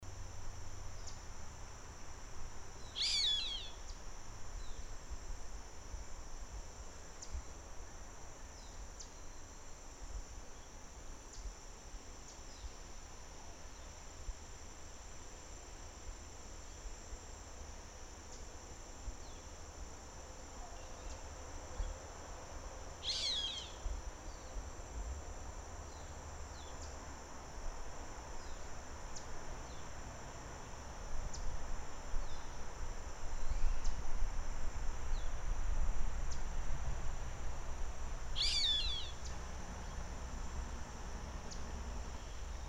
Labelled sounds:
Roadside Hawk (Rupornis magnirostris)
- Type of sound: song
- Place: Turrialba, Turrialba, Cartago, Costa Rica
- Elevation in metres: 600
- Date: 2014-02-01 14:30
- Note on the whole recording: Había una pareja interactuando